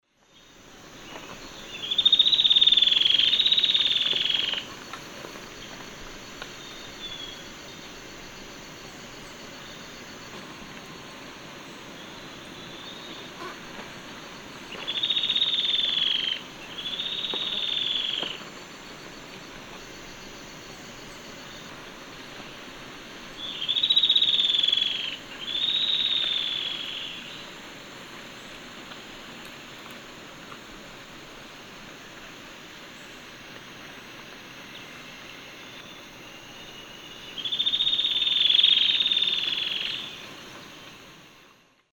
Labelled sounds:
Yellow-breasted Antwren (Herpsilochmus axillaris)
- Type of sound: song
- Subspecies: aequatorialis
- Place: Napo: Pacto Sumaco road, Ecuador
- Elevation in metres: 1300